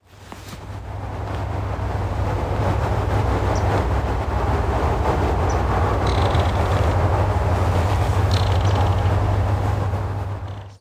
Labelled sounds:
Swamp Sparrow (Melospiza georgiana)
- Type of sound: call
- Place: Fountain Creek Regional Park Pond (near Fountain), El Paso County, Colorado, United States
- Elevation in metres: 1700
- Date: 2024-01-05 15:34